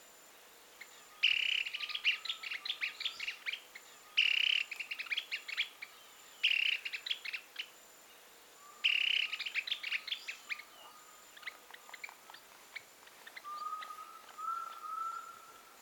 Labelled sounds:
Yellow Tyrannulet (Capsiempis flaveola)
- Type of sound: call, song, subsong
- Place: San Joaquin (near Puerto Ustarez), Mamore, Departamento del Beni, Bolivia
- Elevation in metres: 140
- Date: 2022-01-28 07:42